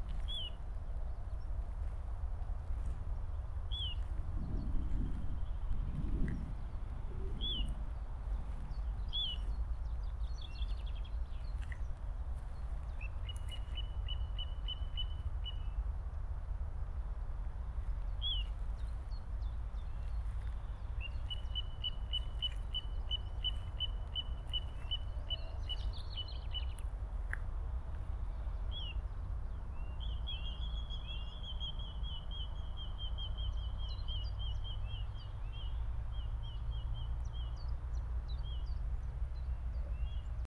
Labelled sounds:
Little Ringed Plover (Charadrius dubius)